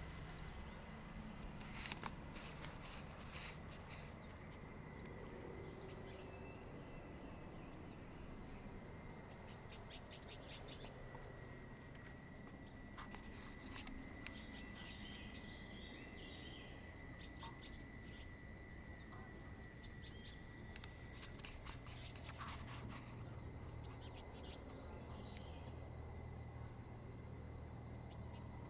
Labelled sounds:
Scarlet-rumped Tanager (Ramphocelus passerinii)
- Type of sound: masl approx call